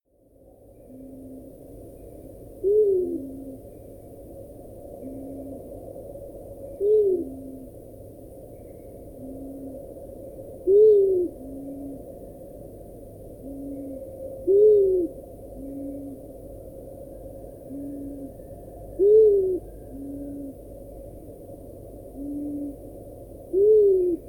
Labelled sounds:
Long-eared Owl (Asio otus)
- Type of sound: duet, song
- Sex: male
- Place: Hössjö, Umeå Municipality, Västerbottens län, Sweden
- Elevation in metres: 90
- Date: 2022-04-29 01:30
- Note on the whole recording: Probably two males sounding in duet. One owl stops its song after 1min 4 sek. One owl is the same as in XC720557